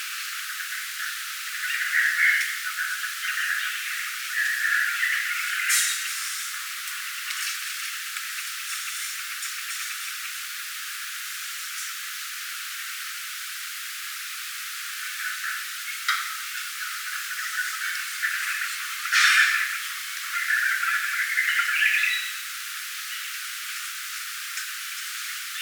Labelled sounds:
Little Greenbul (Eurillas virens)
- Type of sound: song
- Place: Suni camp, Chita Forest, southern Udzungwa Scarp, Tanzania
- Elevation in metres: 1502
- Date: 2019-07-08 15:57